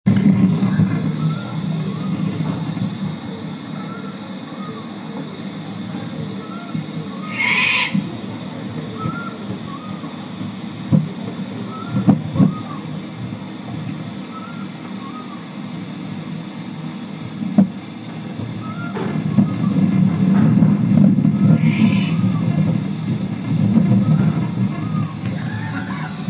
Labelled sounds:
Great Horned Owl (Bubo virginianus)
- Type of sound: call
- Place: Puerto Lopez, Rio Humea (meta), Colombia
- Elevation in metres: 100
- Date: 2010-10-11 20:49